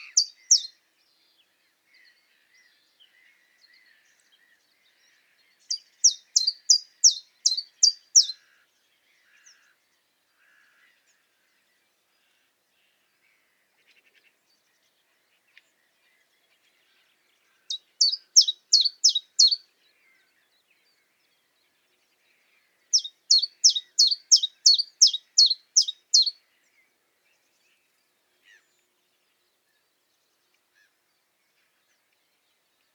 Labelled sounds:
Common Chiffchaff (Phylloscopus collybita)
- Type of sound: song